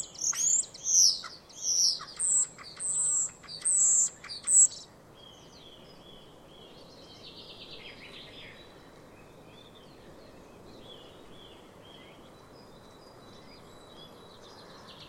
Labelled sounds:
Common Starling (Sturnus vulgaris)
- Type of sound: song